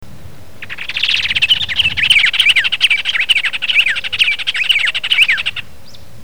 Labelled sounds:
White-rumped Tanager (Cypsnagra hirundinacea)
- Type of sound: song
- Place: Emas National Park, Goias state, Brazil
- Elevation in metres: 849
- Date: 2009-07-11